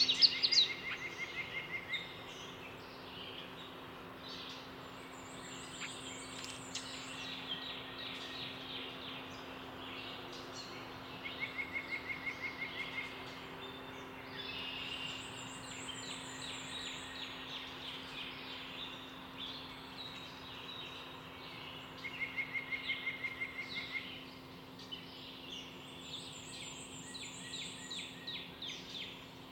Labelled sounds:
Canada Warbler (Cardellina canadensis)
- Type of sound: song